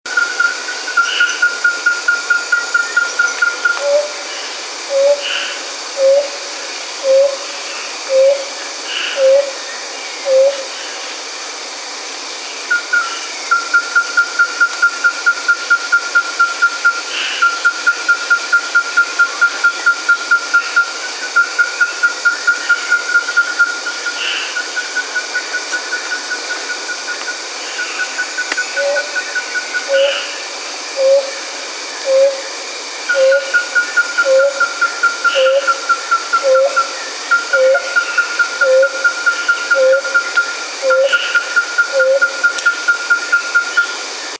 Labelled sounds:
Bare-cheeked Trogon (Apaloderma aequatoriale)
- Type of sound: song
- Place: Rhoko Forest (Cercopan), Iko Esai, Cross River., Nigeria
- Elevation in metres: 150
- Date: 2015-04-05 16:50